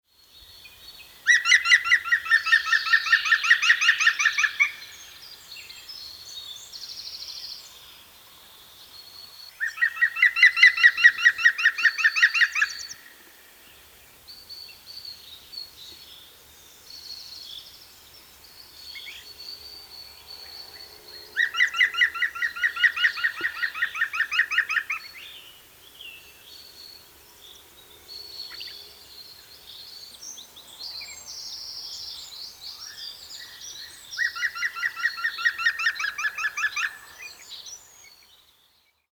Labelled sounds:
European Green Woodpecker (Picus viridis)
- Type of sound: song
- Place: Enemærket, Ravnsø, Skanderborg Municipality, Central Denmark Region, Denmark
- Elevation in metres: 20
- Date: 2001-04-22 08:30